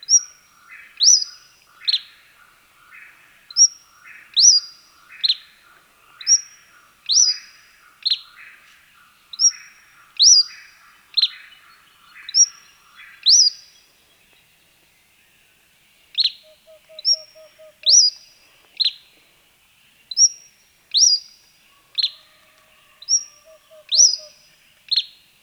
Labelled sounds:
Cordilleran Flycatcher (Empidonax occidentalis)
- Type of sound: song